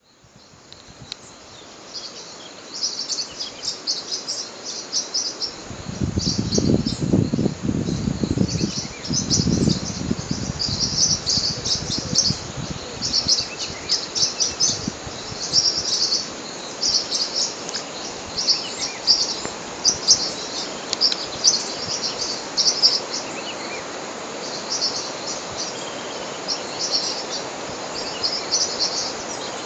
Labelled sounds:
Spectacled Parrotlet (Forpus conspicillatus)
- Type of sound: song
- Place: Santa María, Boyacá, Colombia
- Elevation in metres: 800
- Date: 2016-04-21 10:00